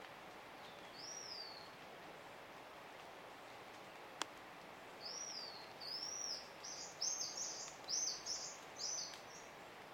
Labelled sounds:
Slaty-backed Chat-Tyrant (Ochthoeca cinnamomeiventris)
- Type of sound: song
- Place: Gambita, Santander, Colombia
- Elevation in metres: 2400
- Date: 2019-02-03 07:10
- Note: Same individual as in XC509818